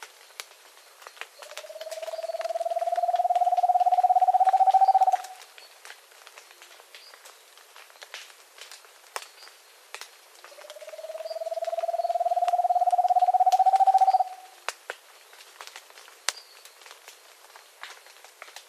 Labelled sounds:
Undulated Antpitta (Grallaria squamigera)
- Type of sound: song
- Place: Reserva Bosque Hanne, Utuana, Loja, Ecuador
- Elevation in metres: 1400
- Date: 2015-01-16 09:30